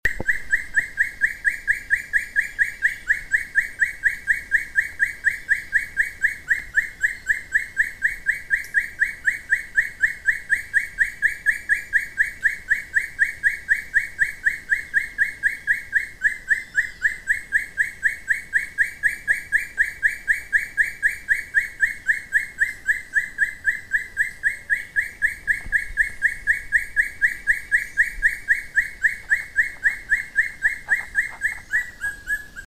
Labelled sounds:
Buff-throated Woodcreeper (Xiphorhynchus guttatus)
- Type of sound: call
- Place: Route de Guatemala (Kourou), French Guiana
- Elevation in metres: 0
- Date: 2010-04-18 10:00
- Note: Mangrove and remnants of forest on white sand . Exceptionnally long uninterrupted call